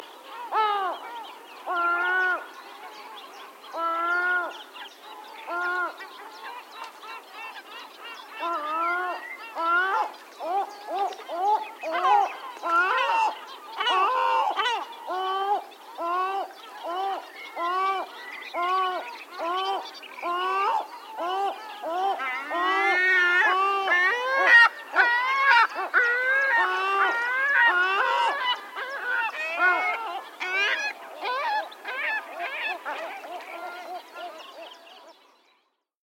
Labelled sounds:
Yellow-legged Gull (Larus michahellis)
- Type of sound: call, flight call
- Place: Chablais de Cudrefin, VD, Switzerland
- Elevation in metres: 420
- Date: 2014-06-03 14:00
- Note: 3 birds interacting